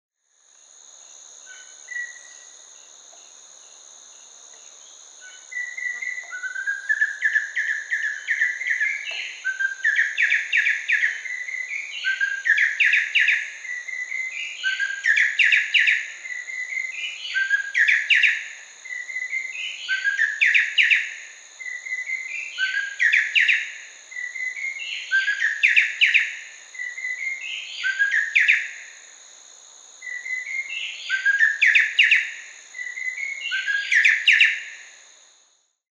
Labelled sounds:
Sri Lanka Spurfowl (Galloperdix bicalcarata)
- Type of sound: song
- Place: Kudawa area, Sri Lanka
- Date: 2016-03-31 8:00